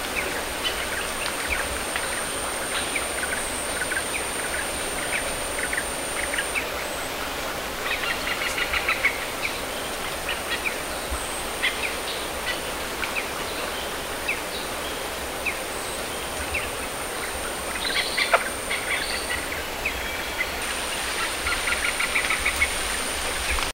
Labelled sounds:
Oriental Pied Hornbill (Anthracoceros albirostris)
- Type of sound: call